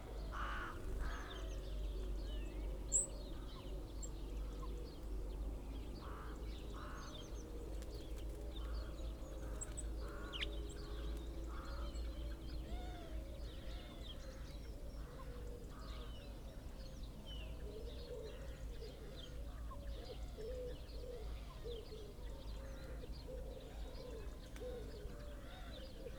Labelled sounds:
Eurasian Tree Sparrow (Passer montanus)
- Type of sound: call